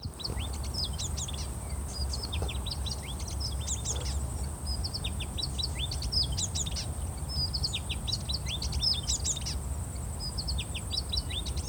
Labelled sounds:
Striated Fieldwren (Calamanthus fuliginosus)
- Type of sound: song
- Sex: male
- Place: East Devonport, Latrobe Council, Tasmania, Australia
- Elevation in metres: 50
- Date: 2017-04-08 17:30